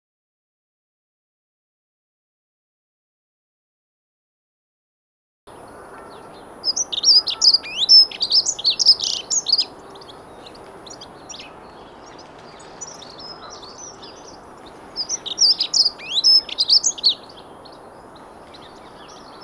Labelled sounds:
Dunnock (Prunella modularis)
- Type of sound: song
- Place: Great Britain (near Saint Mellons), Cardiff, Wales, United Kingdom
- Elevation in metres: 10
- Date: 2021-02-18 10:15